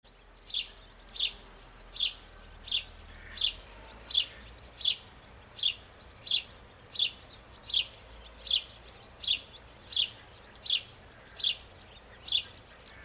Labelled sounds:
House Sparrow (Passer domesticus)
- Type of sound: song
- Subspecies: domesticus
- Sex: male
- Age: adult
- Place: Toky, Pidvolochys'kyi district, Ternopil's'ka oblast, Ukraine
- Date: 2019-07-28 10:00